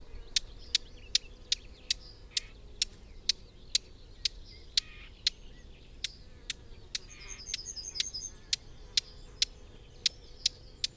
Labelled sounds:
Lesser Whitethroat (Curruca curruca)
- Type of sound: call
- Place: Ryedale District (near West Lutton), North Yorkshire, England, United Kingdom
- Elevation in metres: 90
- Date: 2016-06-07 07:55
- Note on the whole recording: Lesser whitethroat call ... not filtered ... parabolic ... background noise ... bird possibly recorded close to nest ... carrying food